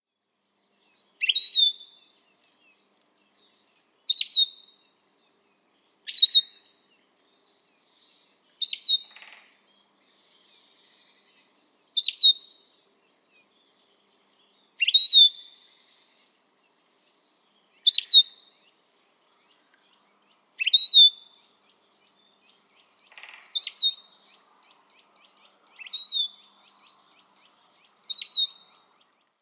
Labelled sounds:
Pine Grosbeak (Pinicola enucleator)
- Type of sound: call
- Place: Baggböle, Umeå, Västerbottens län, Sweden
- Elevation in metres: 10
- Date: 2022-01-24 09:00